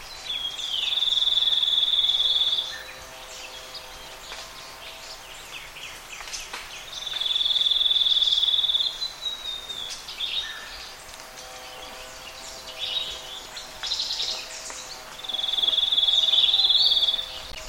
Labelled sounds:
White-breasted Babbler (Stachyris grammiceps)
- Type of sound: song
- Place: Gunung Halimun NP, West Java, Indonesia
- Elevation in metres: 1300
- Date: 2014-09-29 09:30